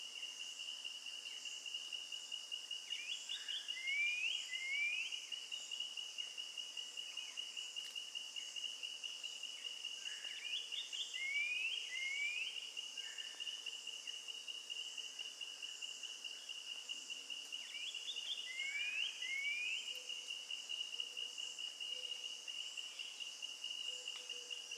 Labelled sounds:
Honeyguide Greenbul (Baeopogon indicator)
- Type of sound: call
- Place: Kumasi magazine (near Trohwe), Atebubu-Amantin, Bono East Region, Ghana
- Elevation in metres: 120
- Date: 2023-01-05 15:30